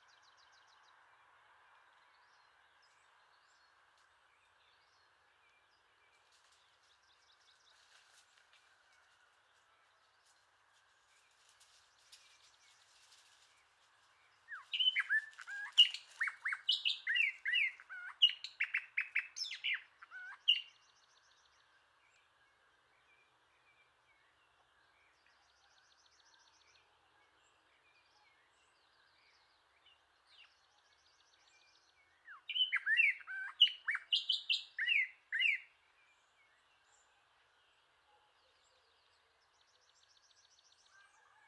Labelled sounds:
Blue Mockingbird (Melanotis caerulescens)